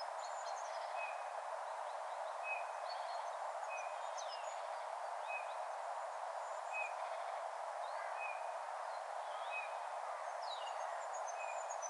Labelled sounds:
Eurasian Bullfinch (Pyrrhula pyrrhula)